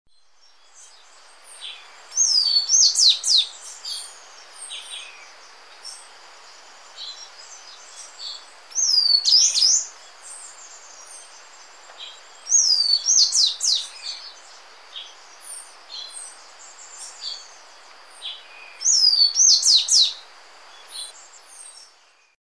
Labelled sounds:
Choco Brushfinch (Atlapetes crassus)
- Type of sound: song
- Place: Pichincha: Mindo area, Ecuador
- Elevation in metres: 1250